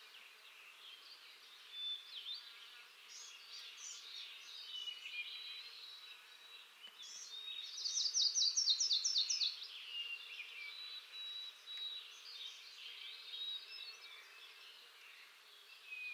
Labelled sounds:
Virginia's Warbler (Leiothlypis virginiae)
- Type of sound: song